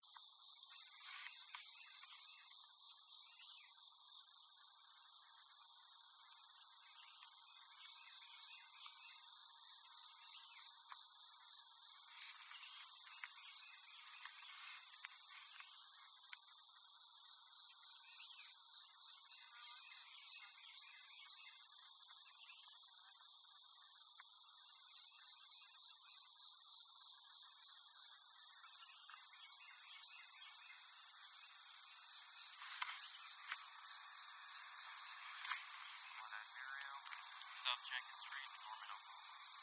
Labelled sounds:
White-eyed Vireo (Vireo griseus)
- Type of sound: song
- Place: Norman, Cleveland County, Oklahoma, United States
- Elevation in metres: 340
- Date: 2019-09-04 08:06
- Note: Recording underwent lowpass filter (5000 Hz, 48 dB). Did not see singing individual. Sex unknown